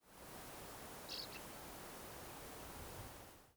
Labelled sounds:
Common House Martin (Delichon urbicum)
- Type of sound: call
- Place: Schlappinerjoch, Gargellen, Bez. Bludenz, Vorarlberg, Austria
- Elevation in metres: 2200
- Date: 2021-10-02 07:30